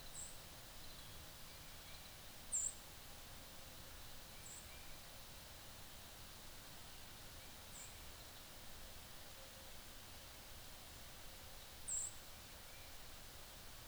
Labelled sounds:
White-throated Sparrow (Zonotrichia albicollis)
- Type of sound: flight call